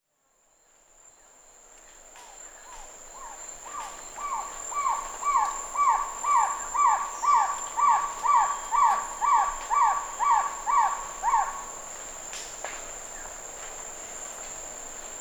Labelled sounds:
Choco Trogon (Trogon comptus)
- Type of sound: song
- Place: Silanche Bird Sanctuary, Ecuador
- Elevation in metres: 400
- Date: 2023-11-14 10:53